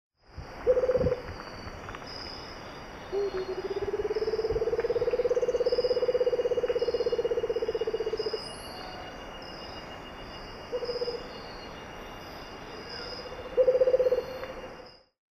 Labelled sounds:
Rufous-capped Motmot (Baryphthengus ruficapillus)
- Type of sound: call, song
- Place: Taperoá, Bahia., Brazil
- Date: 2006-06-11 5:40